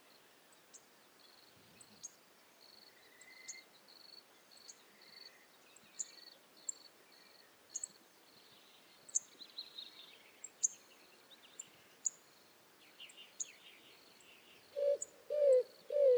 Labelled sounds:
Greater Roadrunner (Geococcyx californianus)
- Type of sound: song